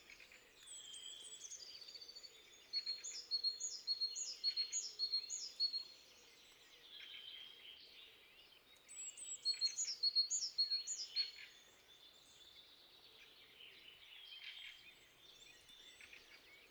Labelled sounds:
Great Tit (Parus major)
- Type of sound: call